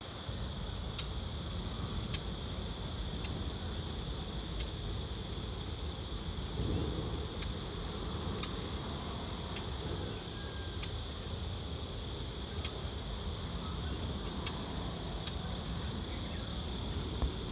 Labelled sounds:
Blyth's Reed Warbler (Acrocephalus dumetorum)
- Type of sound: call
- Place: Pisegaon, Durg, Chhattisgarh, India
- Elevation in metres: 280
- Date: 2018-11-22 07:30